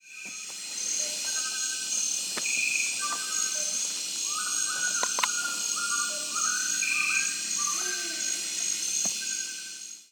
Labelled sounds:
Oriental Bay Owl (Phodilus badius)
- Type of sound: call
- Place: Seribu Riam, Murung Raya, Central Kalimantan, Indonesia
- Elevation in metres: 850
- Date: 2014-04-17 20:30